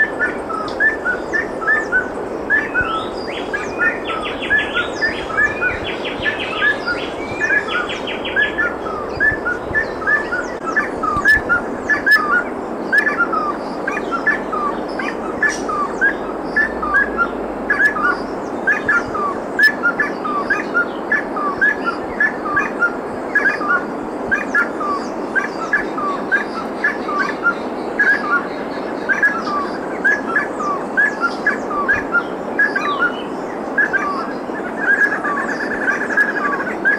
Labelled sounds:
Chestnut-headed Crake (Rufirallus castaneiceps)